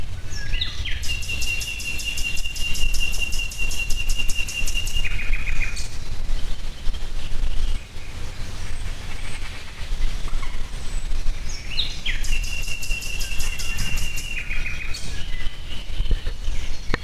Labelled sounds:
Thrush Nightingale (Luscinia luscinia)
- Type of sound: song
- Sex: male
- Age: adult
- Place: Kányavári sziget gyalogos fahíd (near Balatonmagyaród), Zalakarosi, Zala County, Hungary
- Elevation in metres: 100
- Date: 2019-05-02 06:00